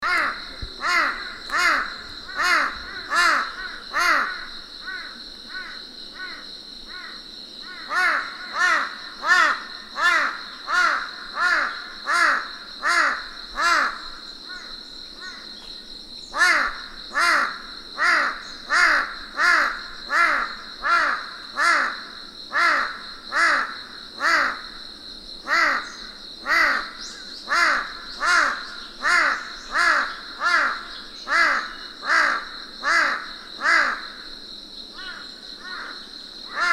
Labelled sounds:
Large-billed Crow (Corvus macrorhynchos)
- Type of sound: call
- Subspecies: connectens
- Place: Oku area, Kunigami, Okinawa Prefecture, Japan
- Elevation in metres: 190
- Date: 2013-06-13 06:51